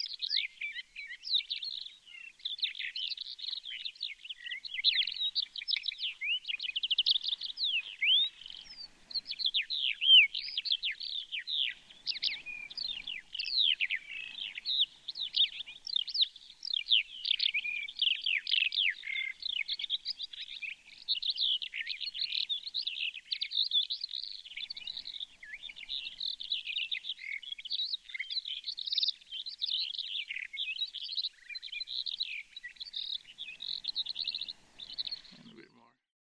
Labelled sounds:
Calandra Lark (Melanocorypha calandra)
- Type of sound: song